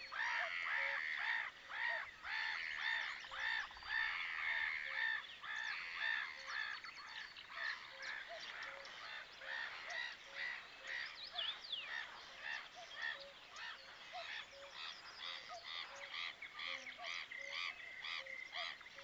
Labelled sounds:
Black-headed Gull (Chroicocephalus ridibundus)
- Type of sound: call